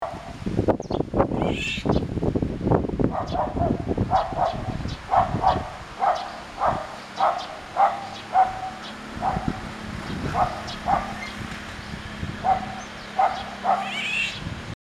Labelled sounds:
Eurasian Golden Oriole (Oriolus oriolus)
- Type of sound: call
- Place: Toky, Pidvolochys'kyi district, Ternopil's'ka oblast, Ukraine
- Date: 2016-07-20 11:30